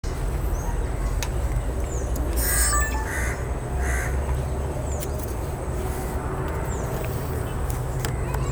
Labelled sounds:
Greater Racket-tailed Drongo (Dicrurus paradiseus)
- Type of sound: song
- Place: Bardez (near Calangute), North Goa, Goa, India
- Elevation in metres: 10
- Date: 2014-11-15 14:30